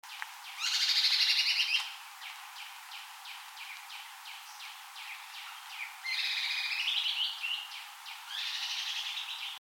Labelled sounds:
Common Woodshrike (Tephrodornis pondicerianus)
- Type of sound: call, contact call
- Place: Tambon Mae San, Amphoe Hang Chat, Chang Wat Lampang, Thailand
- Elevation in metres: 300
- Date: 2017-01-01 10:30